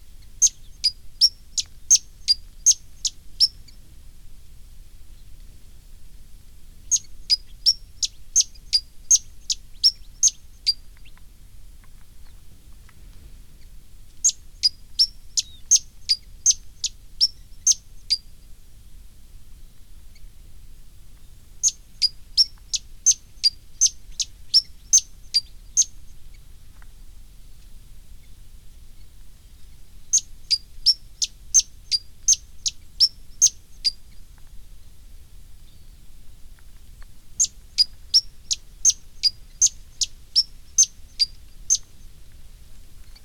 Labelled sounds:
White-vented Violetear (Colibri serrirostris)
- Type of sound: song